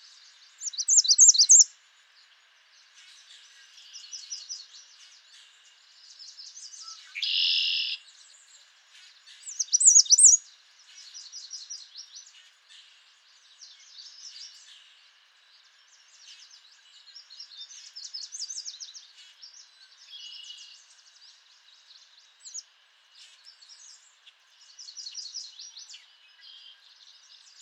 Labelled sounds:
American Redstart (Setophaga ruticilla)
- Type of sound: song